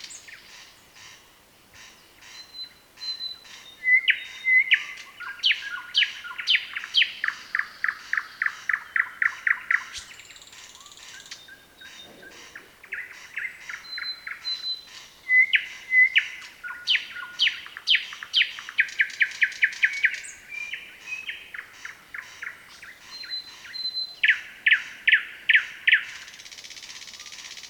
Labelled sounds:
Thrush Nightingale (Luscinia luscinia)
- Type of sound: song